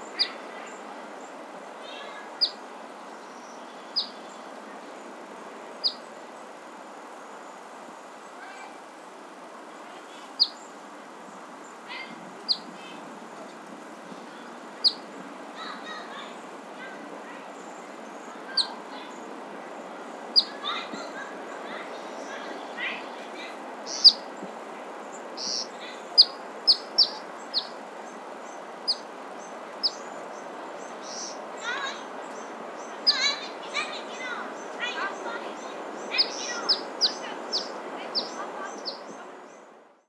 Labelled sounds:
Black Phoebe (Sayornis nigricans)
- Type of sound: call